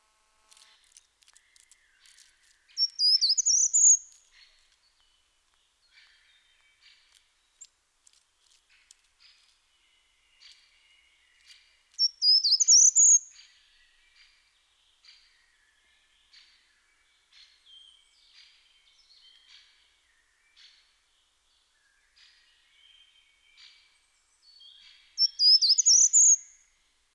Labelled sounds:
Short-toed Treecreeper (Certhia brachydactyla)
- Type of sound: song